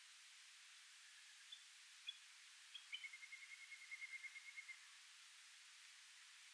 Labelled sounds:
Little Grebe (Tachybaptus ruficollis)
- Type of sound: nocturnal flight call
- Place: Tombeek Kerkstraat (near Overijse), Vlaams-Brabant, Vlaanderen, Belgium
- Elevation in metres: 50
- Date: 2020-04-29 03:30